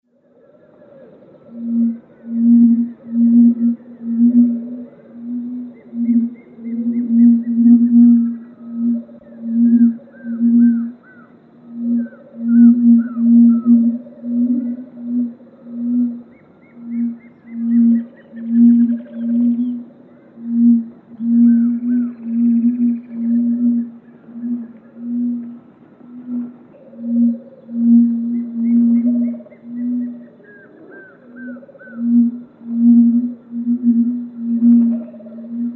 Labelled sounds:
Red-ruffed Fruitcrow (Pyroderus scutatus)
- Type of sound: song
- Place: Yaguarete Forest, San Pedro, Paraguay
- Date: 2000-08-08